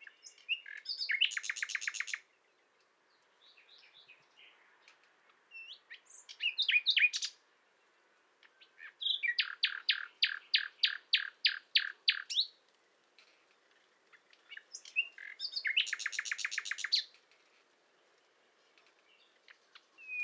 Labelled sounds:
Common Nightingale (Luscinia megarhynchos)
- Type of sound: song